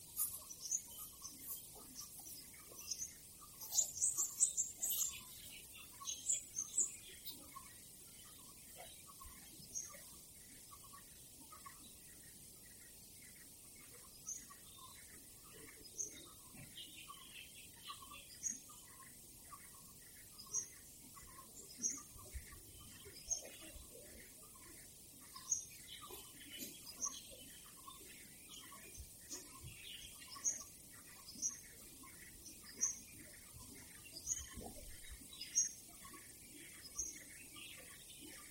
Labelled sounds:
Fire-breasted Flowerpecker (Dicaeum ignipectus)
- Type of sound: call, song
- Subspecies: cambodianum
- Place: (Phnom Aoral) ឃុំ ត្រពាំងជោ, ស្រុកឱរ៉ាល់, ខេត្តកំពង់ស្ពឺ, Cambodia
- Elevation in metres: 1700
- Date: 2015-02-15 10:30